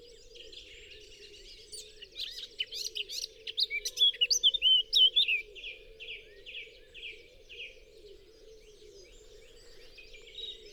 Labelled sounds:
Eurasian Blackcap (Sylvia atricapilla)
- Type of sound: song